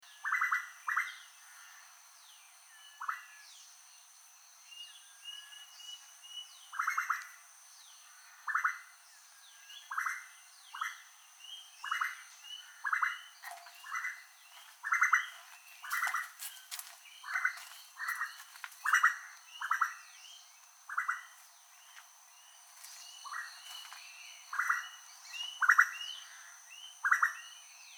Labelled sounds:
Asian Koel (Eudynamys scolopaceus)
- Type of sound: call, song
- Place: Aldona, North Goa, Goa, India
- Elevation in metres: 0
- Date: 2012-10-27 08:10